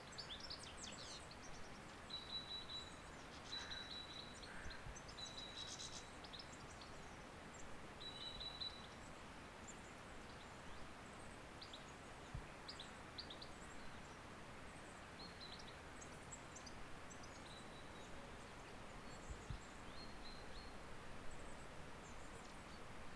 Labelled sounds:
European Goldfinch (Carduelis carduelis)
- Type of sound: song